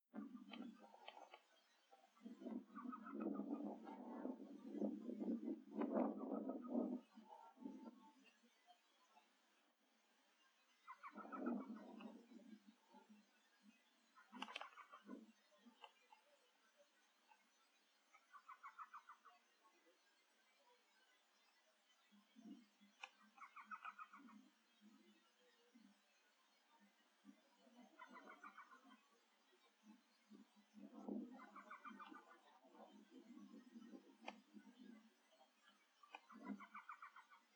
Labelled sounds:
Elf Owl (Micrathene whitneyi)
- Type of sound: song
- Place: Riverside County, California, United States
- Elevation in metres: 489
- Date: 2015-04-18 20:30
- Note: The recording as filtered using centercut algorithm to separate center channel, then bandpass filter from 1k to 4k was applied, followed by noise filtering in Audacity